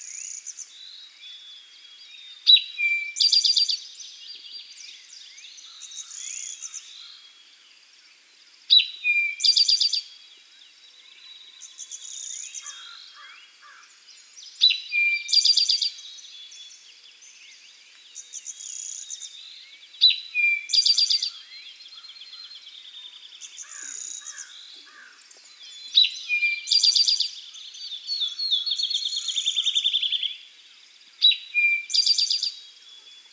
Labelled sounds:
Eastern Towhee (Pipilo erythrophthalmus)
- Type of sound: song